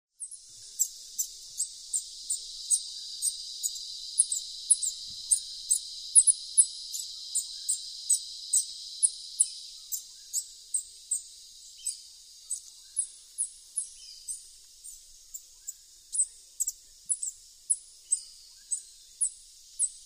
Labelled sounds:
Little Grey Flycatcher (Muscicapa epulata)